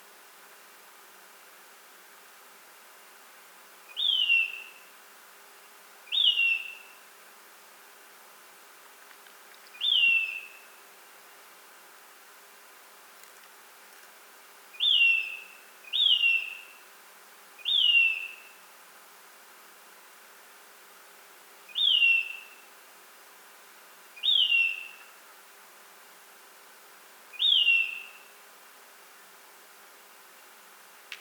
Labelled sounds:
Say's Phoebe (Sayornis saya)
- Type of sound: song